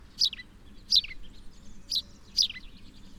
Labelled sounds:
Eurasian Tree Sparrow (Passer montanus)
- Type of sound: call
- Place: Ryedale District (near Helperthorpe), North Yorkshire, England, United Kingdom
- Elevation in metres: 80
- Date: 2017-03-03 07:03